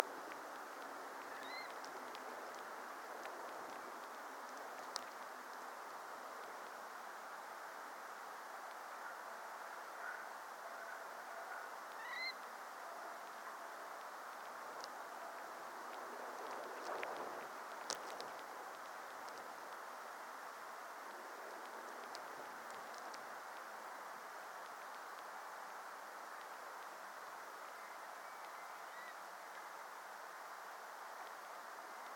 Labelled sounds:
Little Grebe (Tachybaptus ruficollis)
- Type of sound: nocturnal flight call
- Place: Albussac, Corrèze, Nouvelle-Aquitaine, France
- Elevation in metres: 500
- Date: 2021-04-09 23:58